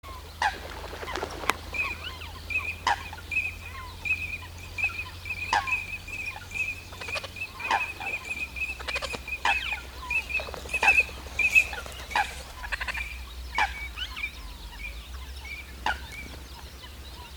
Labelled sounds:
Eurasian Teal (Anas crecca)
- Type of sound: flight call
- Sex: female, male
- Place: Priyutnoye, Priyutnenskiy rayon, Respublika Kalmykiya, Russian Federation
- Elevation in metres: 20
- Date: 2017-04-14 05:30